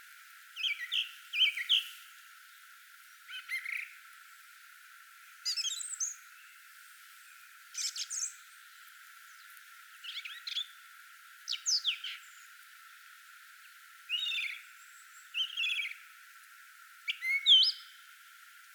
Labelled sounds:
Song Thrush (Turdus philomelos)
- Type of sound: song